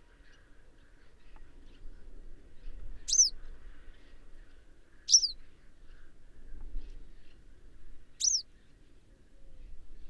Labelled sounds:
Western Yellow Wagtail (Motacilla flava)